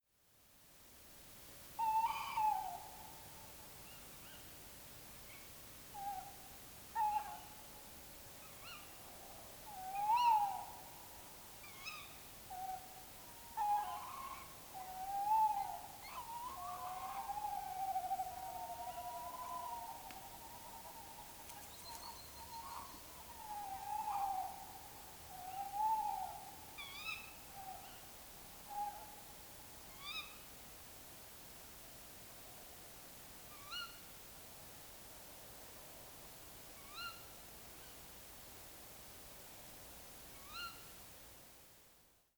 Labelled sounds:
Tawny Owl (Strix aluco)
- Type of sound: call, song
- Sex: female, male
- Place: Gmina Jedwabno (near Grobka), Powiat szczycieński, Warmińsko-Mazurskie, Poland
- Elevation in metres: 130
- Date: 2021-03-08 00:00
- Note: Coniferous forest, wetland. Autonomous recorder